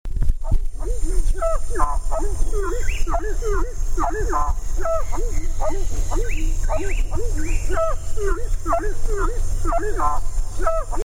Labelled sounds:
Horned Screamer (Anhima cornuta)
- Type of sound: song
- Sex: female, male
- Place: Brazil Alto Alegre do Pindaré, Maranhao, Brazil
- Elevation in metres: 20
- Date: 2011-07-08 07:00